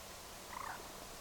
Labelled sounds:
Common Moorhen (Gallinula chloropus)
- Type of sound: call
- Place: Arrondissement de Poitiers (near Liniers), Vienne, Nouvelle-Aquitaine, France
- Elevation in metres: 130
- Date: 2022-03-24 03:30